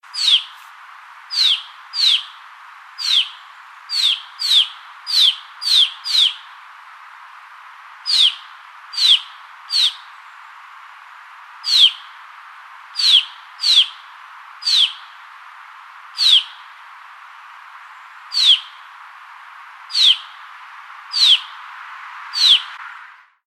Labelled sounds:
Turquoise Jay (Cyanolyca turcosa)
- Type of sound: call
- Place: Guango Lodge, Napo province, Ecuador
- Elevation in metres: 2700
- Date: 2015-04-04 15:30